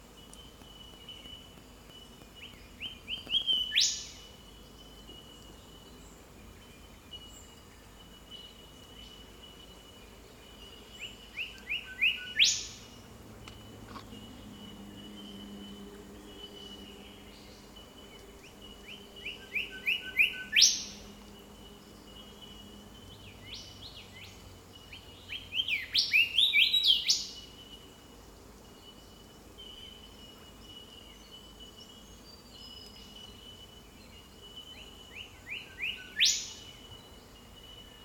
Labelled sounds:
Australian Golden Whistler (Pachycephala pectoralis)
- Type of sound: call
- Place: Jollys Lookout, Moreton Bay Region, Queensland, Australia
- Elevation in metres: 380
- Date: 2021-11-19 09:30